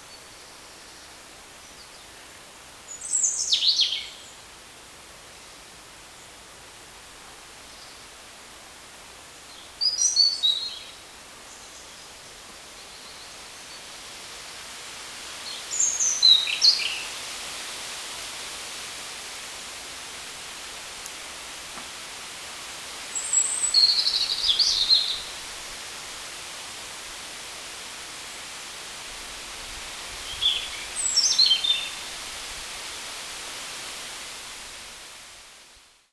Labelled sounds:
European Robin (Erithacus rubecula)
- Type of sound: song